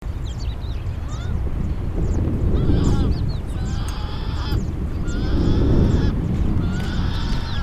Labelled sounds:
Audouin's Gull (Ichthyaetus audouinii)
- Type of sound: call
- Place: Oualidia, Morocco
- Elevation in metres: 0
- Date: 2013-01-26 10:00
- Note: In the Background Galerida cristata or G.theklae too